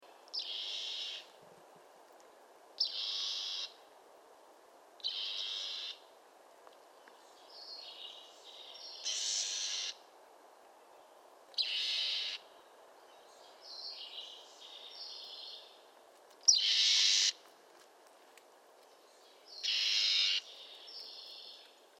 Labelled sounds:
House Wren (Troglodytes aedon)
- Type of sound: call
- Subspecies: cahooni
- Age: adult
- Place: Cerro Cinco Millas, near Madera, Chihuahua, Mexico
- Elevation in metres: 2200
- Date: 2021-08-10 12:04